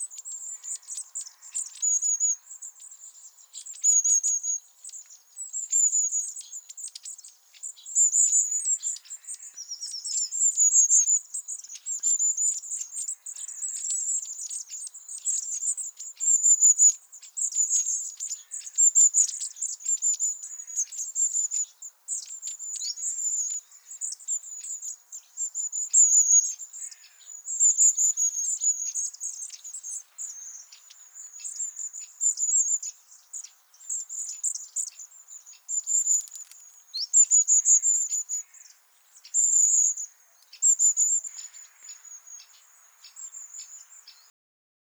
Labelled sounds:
Long-tailed Tit (Aegithalos caudatus)
- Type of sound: call